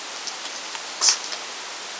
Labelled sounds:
Griffon Vulture (Gyps fulvus)
- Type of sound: call, "sneezing call"
- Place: Parque Nacional de Monfragüe (near Torrejón el Rubio), Cáceres, Extremadura, Spain
- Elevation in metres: 260
- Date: 2018-07-01 07:00